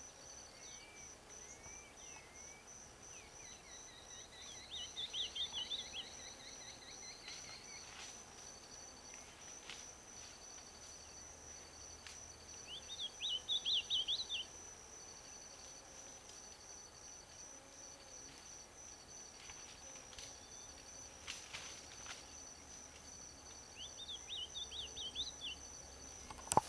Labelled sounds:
Ultramarine Grosbeak (Cyanoloxia brissonii)
- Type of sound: song